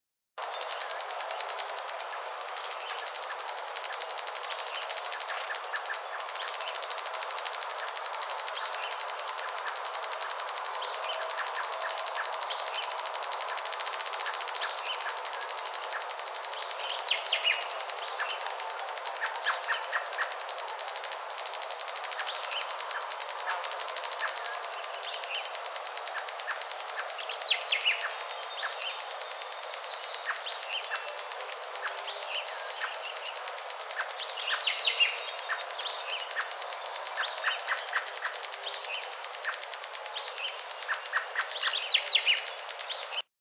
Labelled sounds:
Amethyst-throated Mountaingem (Lampornis amethystinus)
- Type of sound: song
- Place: Huitepec Ecological Reserve, Chiapas, Mexico
- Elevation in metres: 2400
- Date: 2003-05-20
- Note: display song from lek